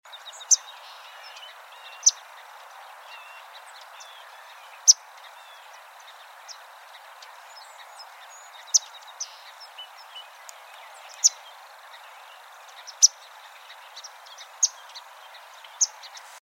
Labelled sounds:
Swamp Sparrow (Melospiza georgiana)
- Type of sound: alarm call
- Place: Huntingdon Valley, PA, United States
- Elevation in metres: 50
- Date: 2009-10-11